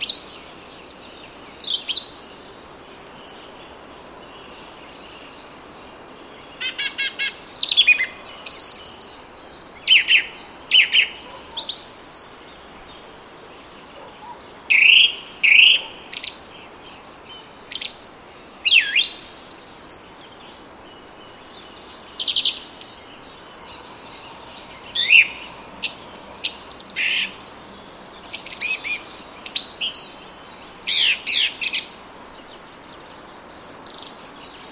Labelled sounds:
Song Thrush (Turdus philomelos)
- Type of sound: song